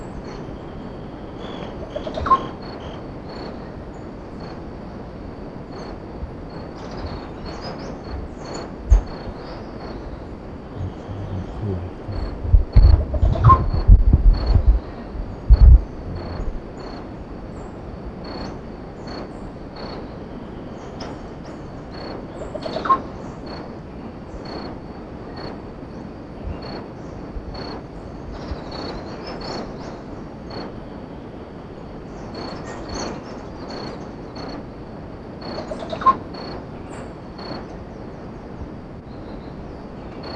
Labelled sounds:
Dusky-green Oropendola (Psarocolius atrovirens)
- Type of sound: call
- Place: San Pedro (i.e. Cock of the Rock Lodge), Manu Road (1500-1700), Peru
- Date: 2001-10-18
- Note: series of calls. Habitat: Montane forest (>1000 m asl), Roadside, Secondary growth. Ref: CR01B359